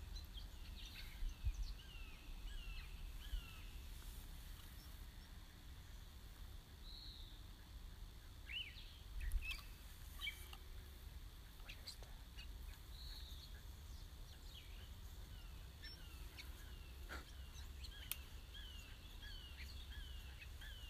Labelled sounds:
Grey Catbird (Dumetella carolinensis)
- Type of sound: song